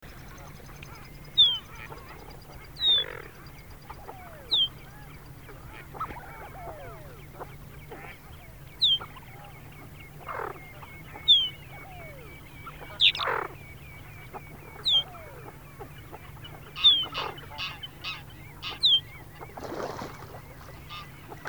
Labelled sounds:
Snow Bunting (Plectrophenax nivalis)
- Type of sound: alarm call
- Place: Northeast, Iceland
- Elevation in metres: 280
- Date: 1996-06-08